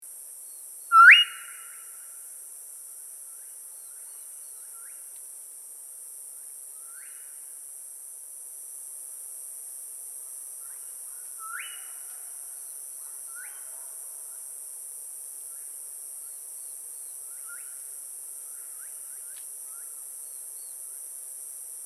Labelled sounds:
Pale-browed Tinamou (Crypturellus transfasciatus)
- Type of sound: song
- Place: Jorupe reserve, east of Macará, Loja, Ecuador
- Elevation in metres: 600
- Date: 2007-12-17 17:50